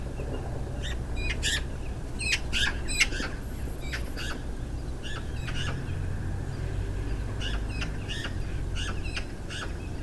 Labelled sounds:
Eurasian Magpie (Pica pica)
- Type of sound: call
- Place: 's-Gravenzande, Westland, Zuid-Holland, Netherlands
- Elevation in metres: 0
- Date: 2021-06-13 06:44